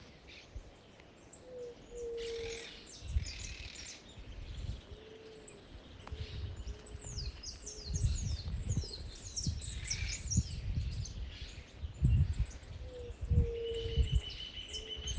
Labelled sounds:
White-tipped Dove (Leptotila verreauxi)
- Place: Baradero, Baradero, Provincia de Buenos Aires, Argentina
- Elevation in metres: 30
- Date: 2023-10-25 10:30